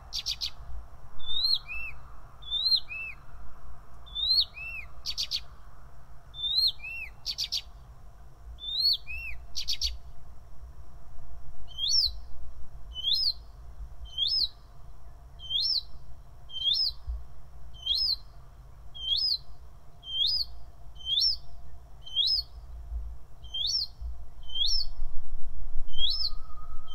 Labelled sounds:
Blyth's Reed Warbler (Acrocephalus dumetorum)